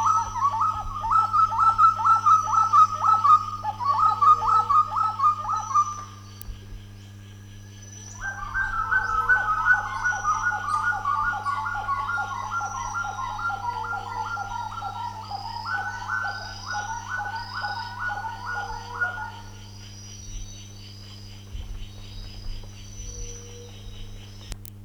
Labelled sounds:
Rufous-fronted Wood Quail (Odontophorus erythrops)
- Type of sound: song